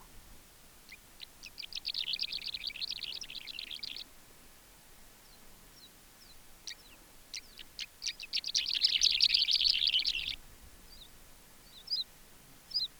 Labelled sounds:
Mediterranean Short-toed Lark (Alaudala rufescens)